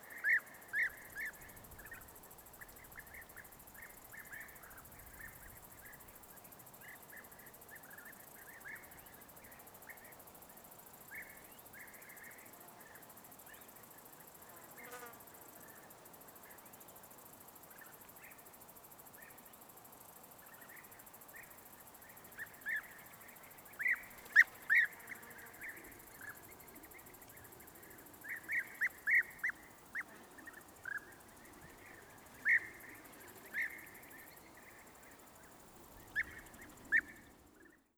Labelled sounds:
European Bee-eater (Merops apiaster)